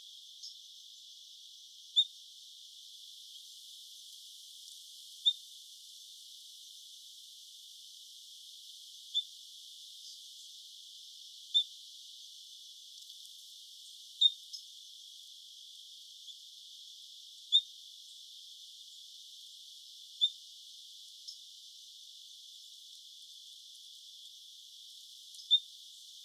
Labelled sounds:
Abert's Towhee (Melozone aberti)
- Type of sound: call